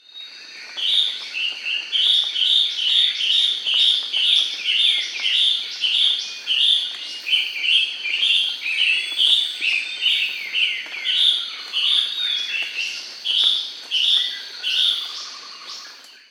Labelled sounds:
Yellow-bellied Bulbul (Alophoixus phaeocephalus)
- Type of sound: song
- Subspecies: phaeocephalus
- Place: Trail to Krung Ching Waterfall, Khao Luang National Park, Thailand
- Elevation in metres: 300
- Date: 2016-04-20 08:30